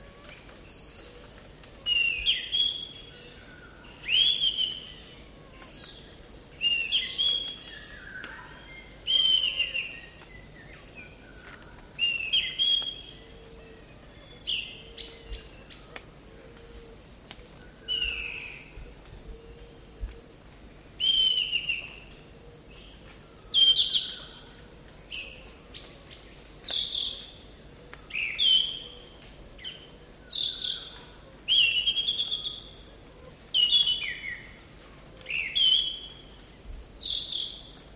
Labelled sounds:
Orange-sided Thrush (Geokichla peronii)
- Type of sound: song